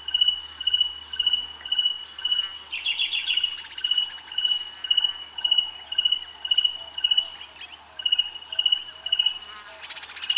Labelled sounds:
Stierling's Wren-Warbler (Calamonastes stierlingi)
- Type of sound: song